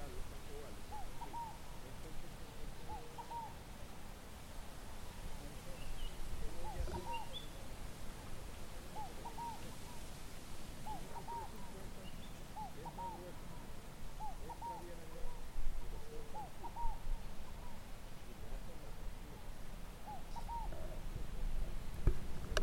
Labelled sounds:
Scaled Dove (Columbina squammata)
- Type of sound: song